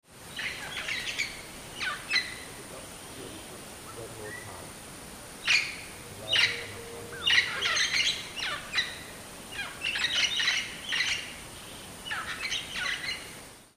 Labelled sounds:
Red-lored Amazon (Amazona autumnalis)
- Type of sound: call
- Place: Lamanai Outpost Lodge, Belize
- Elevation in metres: 20
- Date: 2011-03-28